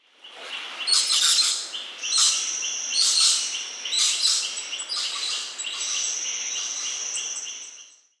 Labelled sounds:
Scaly-breasted Lorikeet (Trichoglossus chlorolepidotus)
- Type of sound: flight call
- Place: Evelyn, Tablelands Regional, Queensland, Australia
- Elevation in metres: 1200
- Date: 2017-01-23 17:00